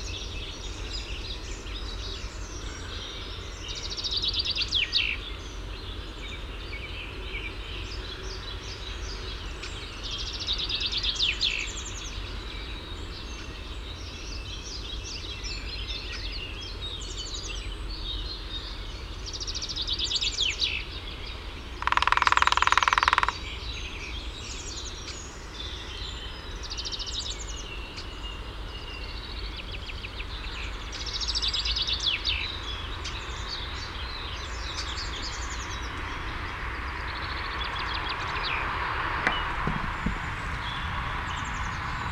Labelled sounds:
Lesser Spotted Woodpecker (Dryobates minor)
- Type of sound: drumming